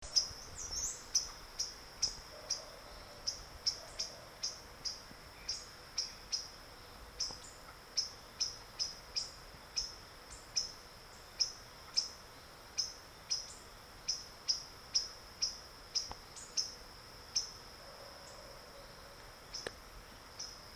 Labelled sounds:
Northern Waterthrush (Parkesia noveboracensis)
- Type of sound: call
- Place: Zamorano Ecotrail, San Antonio de Oriente, Departamento de Francisco Morazán, Honduras
- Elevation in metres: 750
- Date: 2017-09-10 09:30
- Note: Riparian strip of humid forest, along river. This is a regular wintering location for the species. A separate cut of this same individual was uploaded to eBird/Macaulay Library